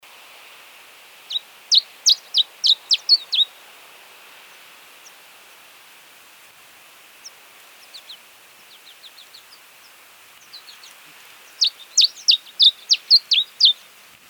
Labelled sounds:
Cape Bunting (Emberiza capensis)
- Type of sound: song
- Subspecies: capensis
- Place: Cape of Good Hope NP, Western Cape, South Africa
- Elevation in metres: 120
- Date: 2019-10-18 10:33